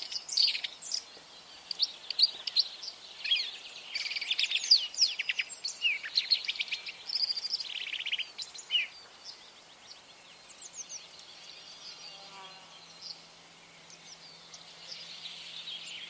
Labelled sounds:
Red-backed Shrike (Lanius collurio)